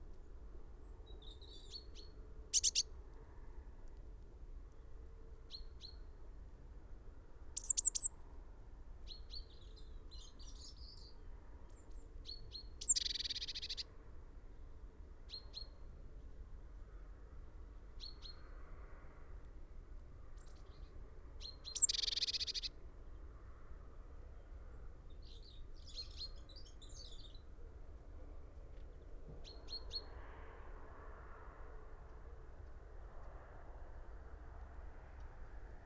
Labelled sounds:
Eurasian Blue Tit (Cyanistes caeruleus)
- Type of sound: call
- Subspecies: obscurus
- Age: adult
- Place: Ryedale District (near Helperthorpe), North Yorkshire, England, United Kingdom
- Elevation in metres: 80
- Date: 2024-02-08 08:20